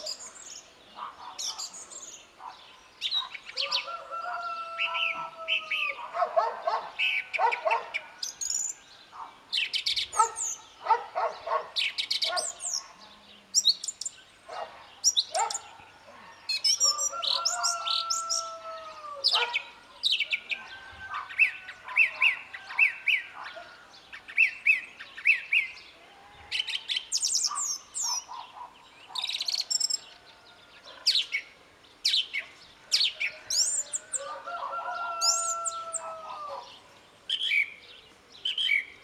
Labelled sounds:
Song Thrush (Turdus philomelos)
- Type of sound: song